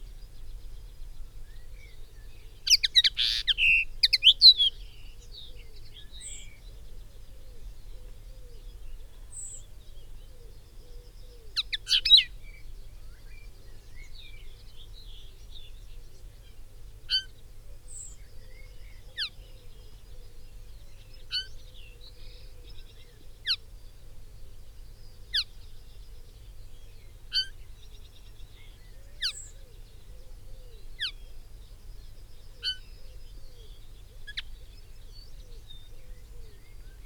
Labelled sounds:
Common Linnet (Linaria cannabina)
- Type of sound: call, flight call, song
- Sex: male
- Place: Ryedale District (near Helperthorpe), North Yorkshire, England, United Kingdom
- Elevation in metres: 80
- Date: 2011-07-02 05:00
- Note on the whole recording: Linnet song and calls ... not filtered ... parabolic